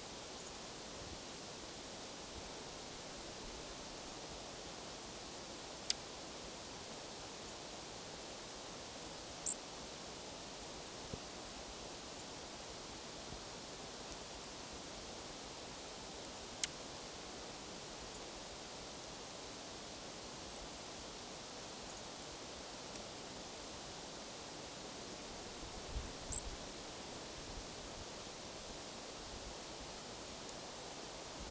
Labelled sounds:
Dark-eyed Junco (Junco hyemalis)
- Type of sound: call